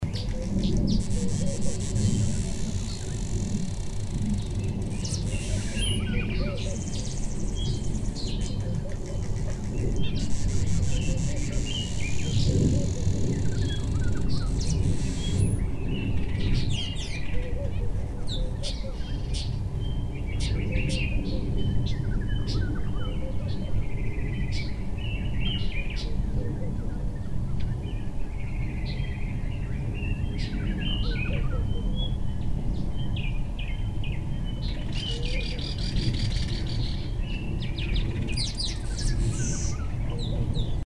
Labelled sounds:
Southern Masked Weaver (Ploceus velatus)
- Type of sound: call, dawn song
- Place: Gagarus, Kunene Region, Namibia
- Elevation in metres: 1300
- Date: 2019-11-03 05:00
- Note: At the beginning of the recording probably there is a chattering of sum bird again repeated at the end of the recording. In the hills of Cheetah farm